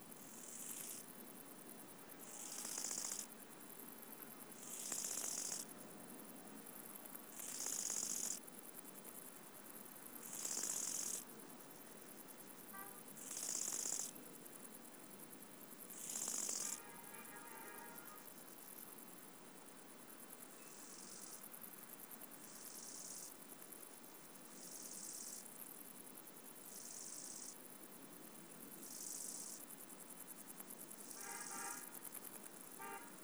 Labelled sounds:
Eisentraut's Bow-winged Grasshopper (Chorthippus eisentrauti)
- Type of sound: calling song